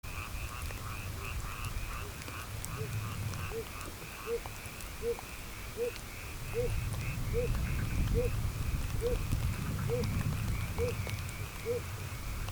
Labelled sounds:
Von Schrenck's Bittern (Ixobrychus eurhythmus)
- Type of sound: duet, song
- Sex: male
- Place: Khasanskiy rayon, Primorskiy kray, Russian Federation
- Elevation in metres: 130
- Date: 2015-05-27 23:30